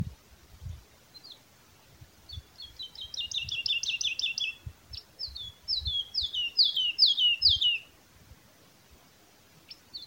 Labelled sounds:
Woodlark (Lullula arborea)
- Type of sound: song
- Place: Lapovci, Općina Trnava, Osijek-Baranja County, Croatia
- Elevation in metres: 150
- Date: 2022-03-13 08:30